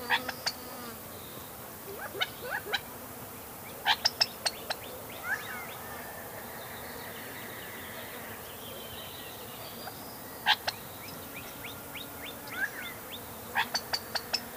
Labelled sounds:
Gambel's Quail (Callipepla gambelii)